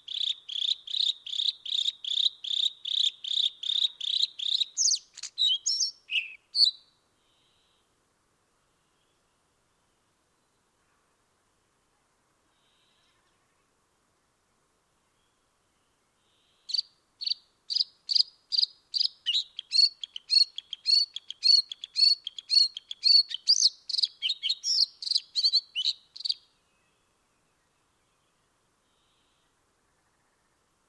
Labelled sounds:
Bluethroat (Luscinia svecica)
- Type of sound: song